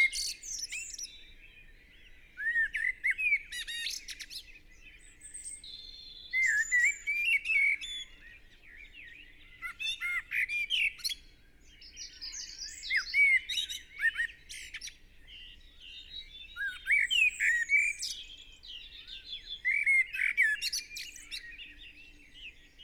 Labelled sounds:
Common Blackbird (Turdus merula)
- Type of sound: song